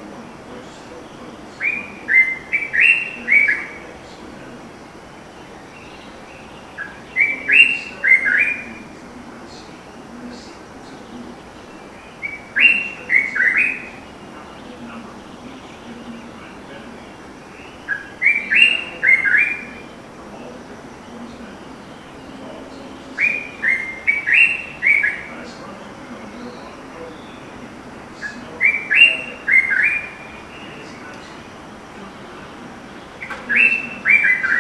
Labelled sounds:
Dark-capped Bulbul (Pycnonotus tricolor)
- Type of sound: song